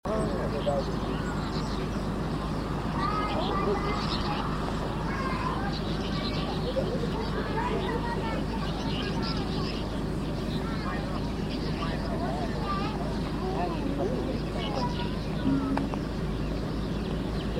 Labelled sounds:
Preuss's Cliff Swallow (Petrochelidon preussi)
- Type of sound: flight call
- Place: Twifo Praso, Twifo, Central, Ghana
- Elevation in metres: 80
- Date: 2013-03-28 11:30
- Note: Nesting in a road culvert near Twifo Praso